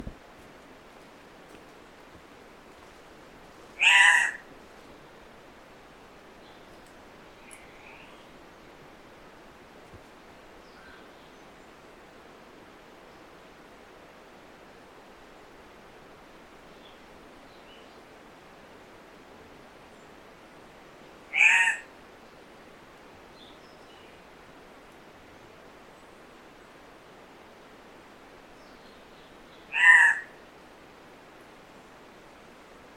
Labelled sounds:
Andean Cock-of-the-rock (Rupicola peruvianus)
- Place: Napo, Guacamayos ridge, Ecuador
- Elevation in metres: 2300
- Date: 2021-09-28 11:30